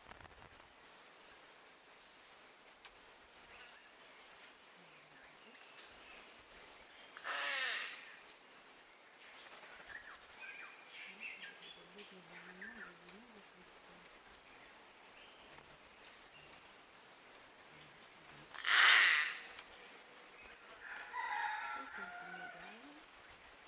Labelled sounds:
Marquesan Imperial Pigeon (Ducula galeata)
- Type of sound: call